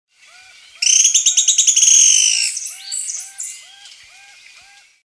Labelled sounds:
Pale-eyed Pygmy Tyrant (Atalotriccus pilaris)
- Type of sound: song
- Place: Caño Colorado, Monagas, Venezuela
- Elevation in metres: 0
- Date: 1994-02-02
- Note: ID certainty 90%. (Archiv. tape 4 side B track 36 seq. A)